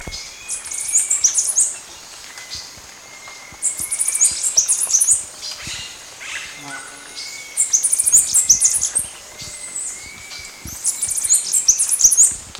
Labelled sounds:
Bananaquit (Coereba flaveola)
- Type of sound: song
- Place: Caño Colorado, Monagas 0 -, Venezuela
- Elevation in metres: 20
- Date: 1994-03-31